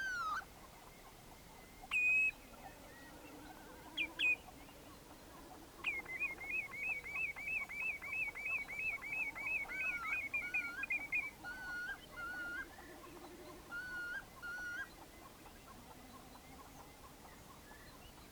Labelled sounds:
Common Redshank (Tringa totanus)